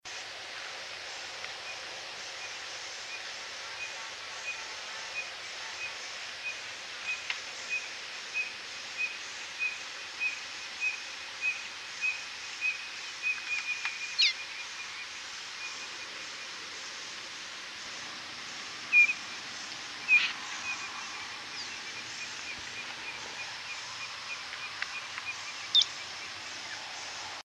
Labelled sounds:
Spotted Nothura (Nothura maculosa)
- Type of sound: call, song
- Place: Divinópolis do Tocantins, Tocantins, Brazil
- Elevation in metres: 250
- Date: 2004-05-10 18:21
- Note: DCB 476-3f